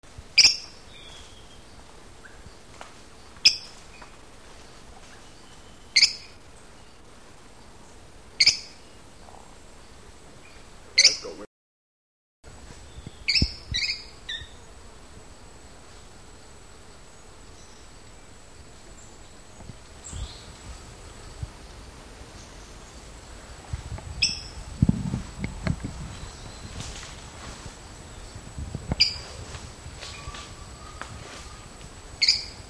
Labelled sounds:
White-bellied Tody-Tyrant (Hemitriccus griseipectus)
- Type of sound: call
- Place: Beni Biological Station (Beni)., Bolivia
- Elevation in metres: 200
- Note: initially uploaded as H.zosterops griseipectus